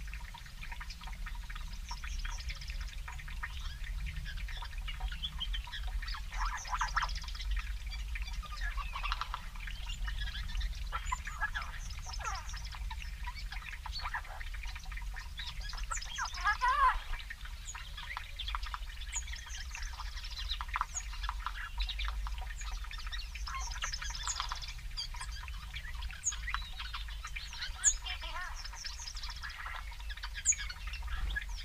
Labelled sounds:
Eurasian Jay (Garrulus glandarius)
- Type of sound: song